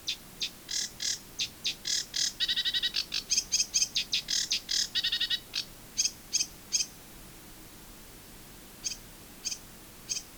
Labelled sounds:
Sedge Warbler (Acrocephalus schoenobaenus)
- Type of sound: song